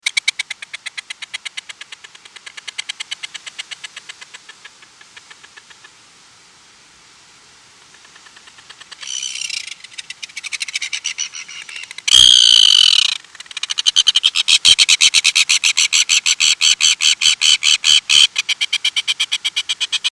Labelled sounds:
Red-billed Tropicbird (Phaethon aethereus)
- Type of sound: call
- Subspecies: mesonauta
- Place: Fuerteventura (near La Oliva), Las Palmas, Canary Islands, Spain
- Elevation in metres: 70
- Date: 2019-06-01 15:30